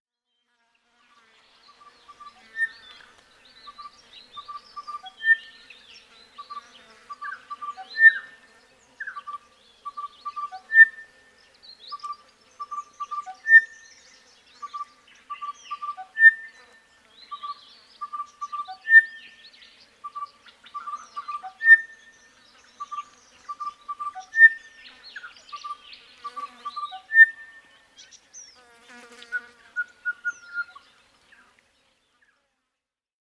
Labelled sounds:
Crested Bellbird (Oreoica gutturalis)
- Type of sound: song
- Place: Hillston, New South Wales, Australia
- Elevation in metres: 120
- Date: 2013-10-02 10:00